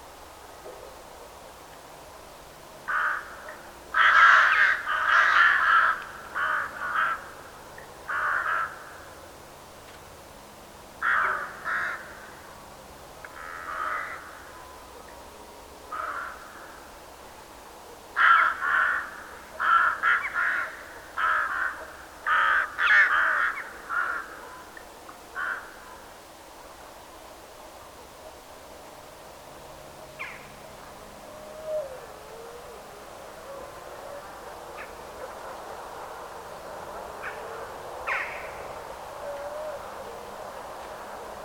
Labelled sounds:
Rook (Corvus frugilegus)
- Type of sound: call